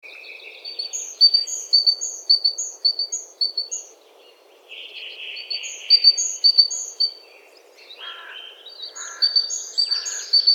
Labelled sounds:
Great Tit (Parus major)
- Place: Augsburg, Siebentischwald (b), Germany
- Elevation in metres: 495
- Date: 2012-05-17
- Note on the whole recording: Bird in a mixed forest. thanks, Johannes